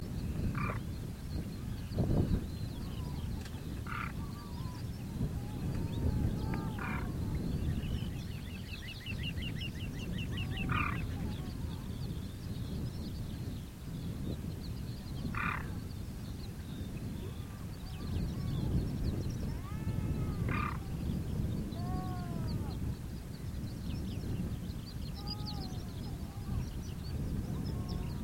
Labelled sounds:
Demoiselle Crane (Grus virgo)
- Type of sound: call
- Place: Baatsagaan, Bayankhongor, Mongolia
- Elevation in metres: 1300
- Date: 2017-05-26 20:00